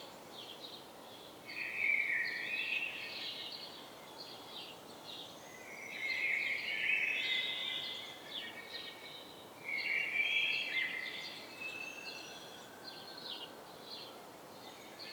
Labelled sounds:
Common Blackbird (Turdus merula)
- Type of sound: song